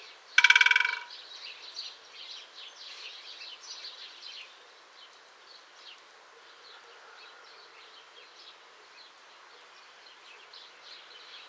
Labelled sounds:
Great Spotted Woodpecker (Dendrocopos major)
- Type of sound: drumming